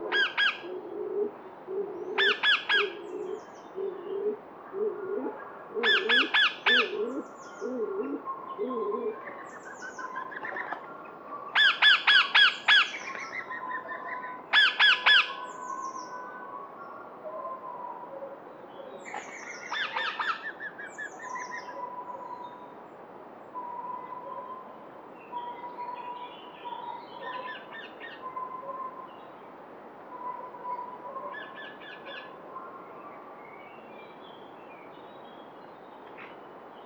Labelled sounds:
Stock Dove (Columba oenas)
- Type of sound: song
- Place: Ville-d'Avray, Hauts-de-Seine, Île-de-France, France
- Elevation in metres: 150
- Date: 2019-05-18 13:00